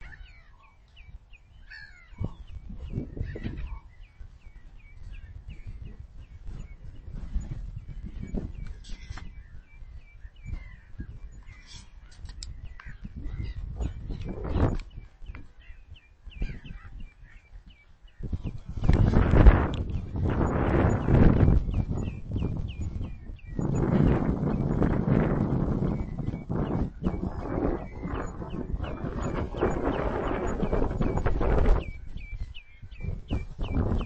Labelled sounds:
Common Redshank (Tringa totanus)
- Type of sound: aberrant, song
- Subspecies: totanus
- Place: Gmina Kęty (near Malec), Powiat oświęcimski, Małopolskie, Poland
- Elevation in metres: 260
- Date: 2021-04-01 11:36